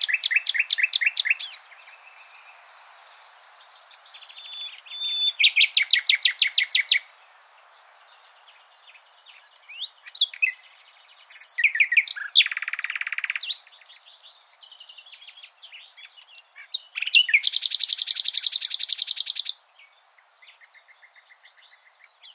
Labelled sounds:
Common Nightingale (Luscinia megarhynchos)
- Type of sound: song